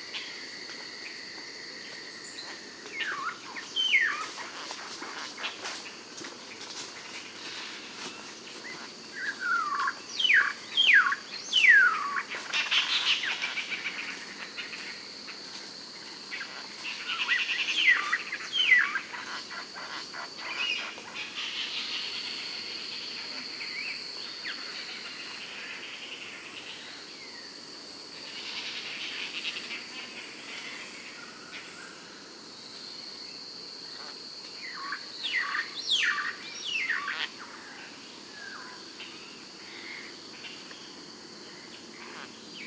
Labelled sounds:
Satin Bowerbird (Ptilonorhynchus violaceus)
- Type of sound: display